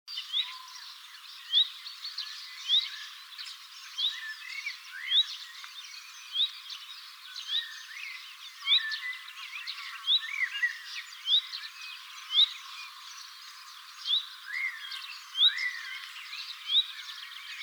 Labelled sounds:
Common Chaffinch (Fringilla coelebs)
- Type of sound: call
- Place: Gedser, Danmarksgade, Denmark
- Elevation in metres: 8
- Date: 2017-05-21 07:44